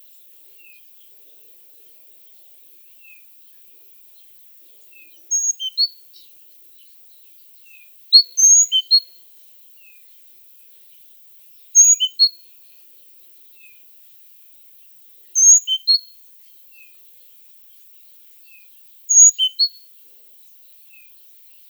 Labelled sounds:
Great Tit (Parus major)
- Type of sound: call